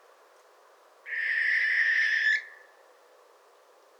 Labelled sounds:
Western Barn Owl (Tyto alba)
- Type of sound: nocturnal flight call
- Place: Bielefeld, North Rhine-Westphalia, Germany
- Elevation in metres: 110
- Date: 2021-08-24 01:20